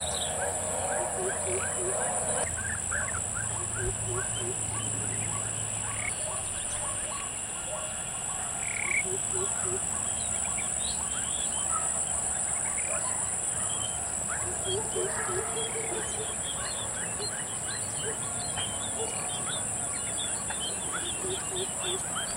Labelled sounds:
Greater Coucal (Centropus sinensis)
- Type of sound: call
- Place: Penampang Rice Paddies, Penampang, Sabah, Malaysia
- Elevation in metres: 10
- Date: 2013-08-13 16:00